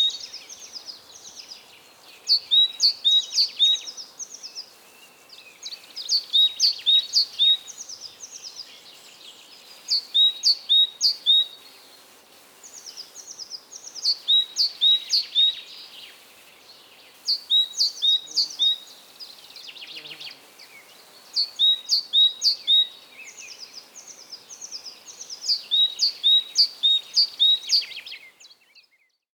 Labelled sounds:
Great Tit (Parus major)
- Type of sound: song